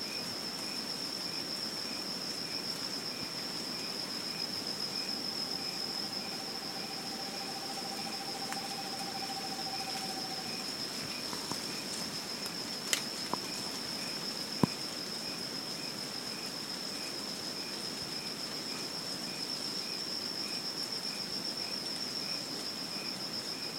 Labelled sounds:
Foothill Screech Owl (Megascops roraimae)
- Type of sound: song